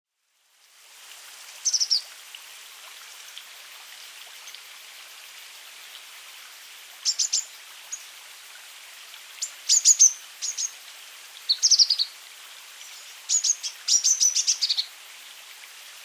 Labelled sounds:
Azure Tit (Cyanistes cyanus)
- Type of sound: call
- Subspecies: flavipectus
- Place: Zhabagly, South Kazakhstan, Kazakhstan
- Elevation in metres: 1360
- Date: 2013-07-30 11:00